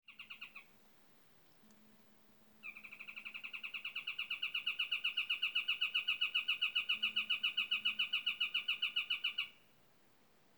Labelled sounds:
Narino Tapaculo (Scytalopus vicinior)
- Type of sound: song
- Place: Nanegalito, Distrito Metropolitano de Quito, Pichincha, Ecuador
- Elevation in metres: 2000
- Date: 2019-12-14 15:40